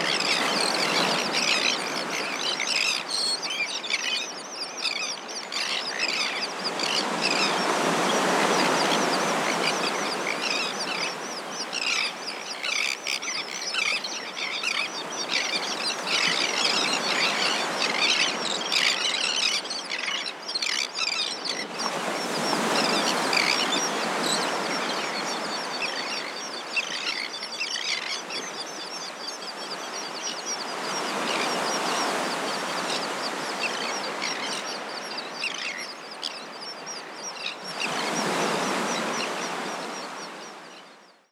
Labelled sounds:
Elegant Tern (Thalasseus elegans)
- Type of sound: call